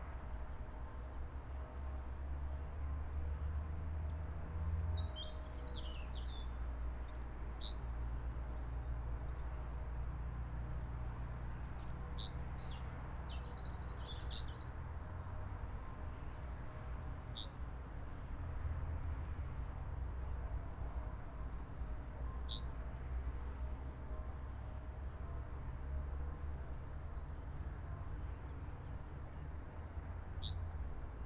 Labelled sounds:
Yellowhammer (Emberiza citrinella)
- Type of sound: call